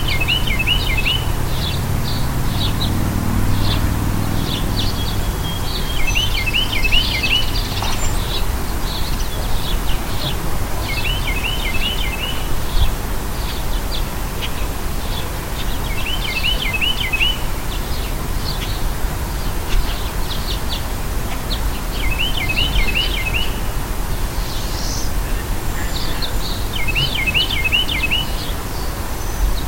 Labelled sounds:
Carolina Wren (Thryothorus ludovicianus)
- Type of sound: song